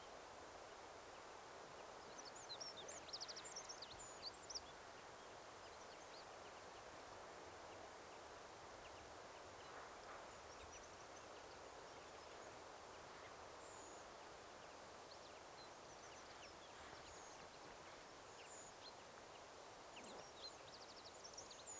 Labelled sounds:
Eurasian Wren (Troglodytes troglodytes)
- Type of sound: song